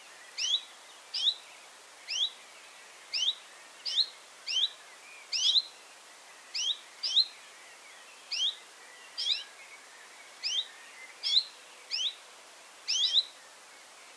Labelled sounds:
Common Chiffchaff (Phylloscopus collybita)
- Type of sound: alarm call